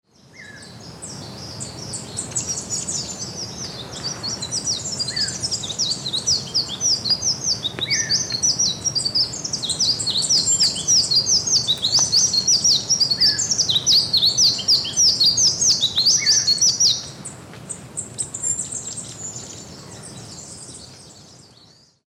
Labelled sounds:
Spectacled Whitestart (Myioborus melanocephalus)
- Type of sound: song
- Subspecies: ruficoronatus
- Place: Bolívar: 10 km NW Salinas, Ecuador
- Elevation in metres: 3200
- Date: 1995-02-03